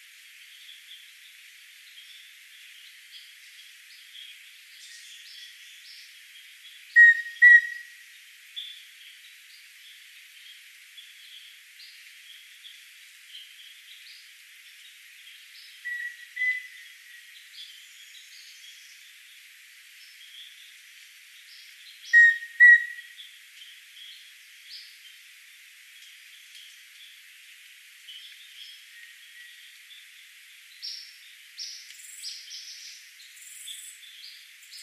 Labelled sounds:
Rufous-breasted Antthrush (Formicarius rufipectus)
- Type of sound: song